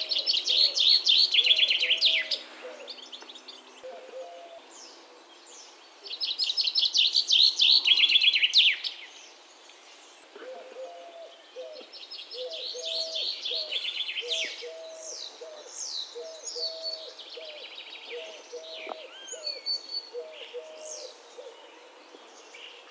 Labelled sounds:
Common Chaffinch (Fringilla coelebs)
- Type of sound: song